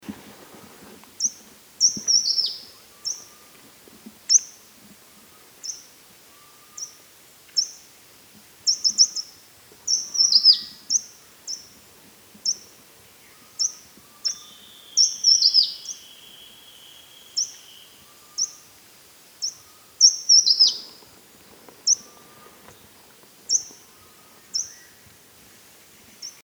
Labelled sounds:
Chestnut-headed Tesia (Cettia castaneocoronata)
- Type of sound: call, song
- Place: Sunderview, Eaglenest, Arunachal Pradesh, India
- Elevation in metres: 2400
- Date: 2019-04-23 09:00